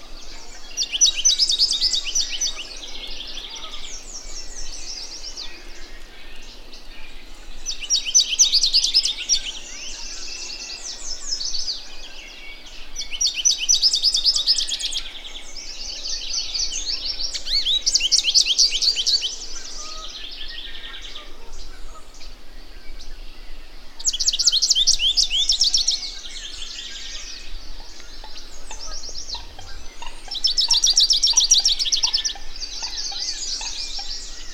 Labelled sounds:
American Goldfinch (Spinus tristis)
- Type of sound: song